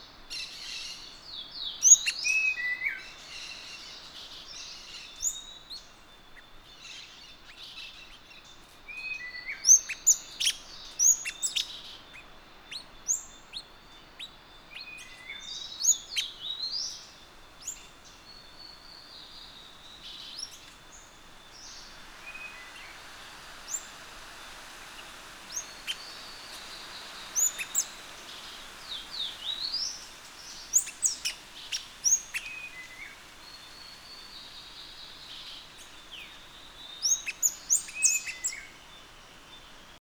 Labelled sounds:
Russet Antshrike (Thamnistes anabatinus)
- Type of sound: call